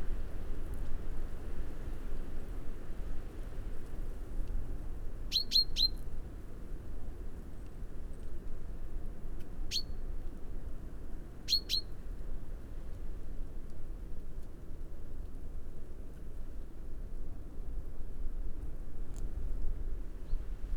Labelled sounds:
Common Chaffinch (Fringilla coelebs)
- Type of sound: call